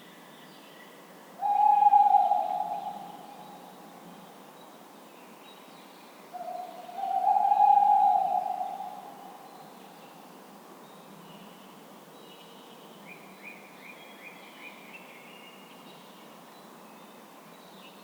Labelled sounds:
Tawny Owl (Strix aluco)
- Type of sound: song